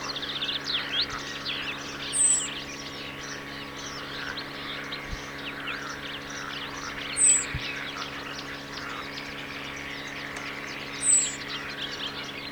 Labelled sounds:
Yellowhammer (Emberiza citrinella)
- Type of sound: call